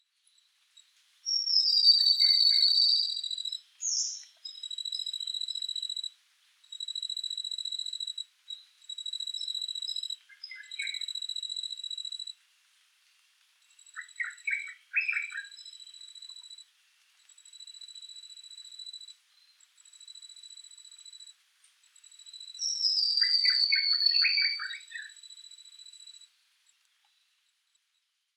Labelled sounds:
Grey-throated Babbler (Stachyris nigriceps)
- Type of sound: song
- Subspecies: yunnanensis
- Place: Pha Ngern valley and viewpoint, Vang Vieng, Vientiane Province, Laos
- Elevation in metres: 500
- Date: 2022-02-06 07:00